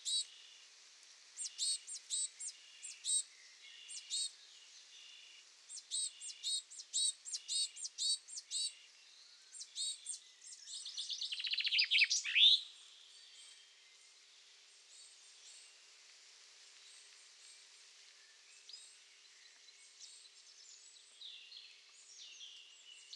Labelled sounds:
Common Chaffinch (Fringilla coelebs)
- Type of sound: song